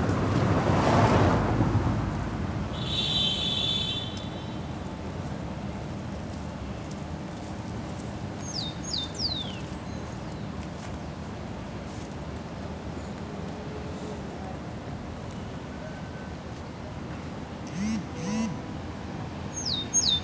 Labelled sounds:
Rufous-collared Sparrow (Zonotrichia capensis)